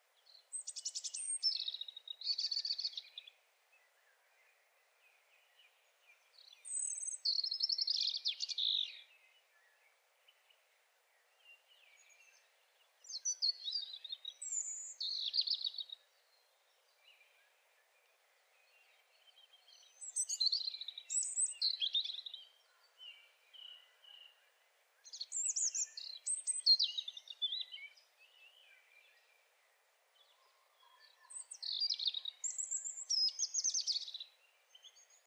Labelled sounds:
European Robin (Erithacus rubecula)
- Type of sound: song